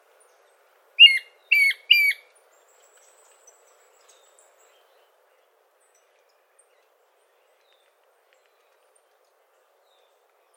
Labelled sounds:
Cundinamarca Antpitta (Grallaria kaestneri)
- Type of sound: song
- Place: Cundinamarca, Guayabetal, Camino San Juanito Monterredondo, Colombia
- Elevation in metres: 2250
- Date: 2017-01-20 07:00